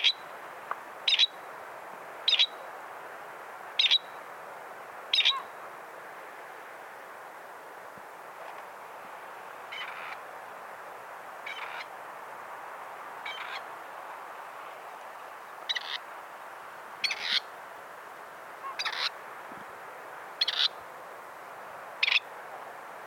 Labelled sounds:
Grey Partridge (Perdix perdix)
- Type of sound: call